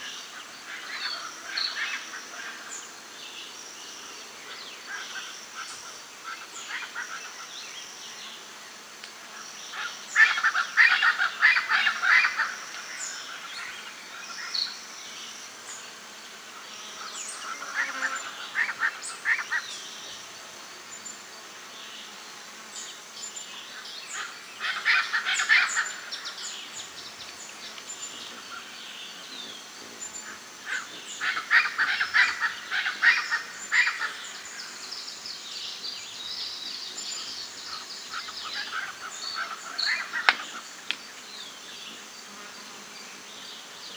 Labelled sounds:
East Brazilian Chachalaca (Ortalis araucuan)
- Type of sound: duet